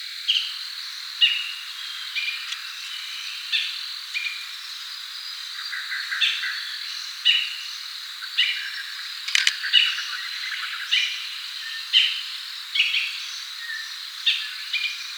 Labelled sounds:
Yellow-streaked Greenbul (Phyllastrephus flavostriatus)
- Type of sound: call
- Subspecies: uzungwensis
- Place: Vikongwa camp and general area, Ndundulu, Udzungwa Mts, Tanzania
- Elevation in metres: 1385
- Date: 2018-11-02 08:01